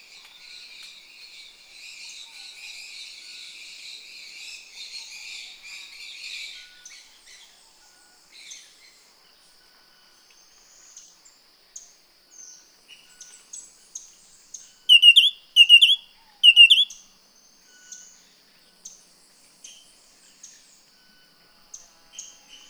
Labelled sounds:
Black-and-white Becard (Pachyramphus albogriseus)
- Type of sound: song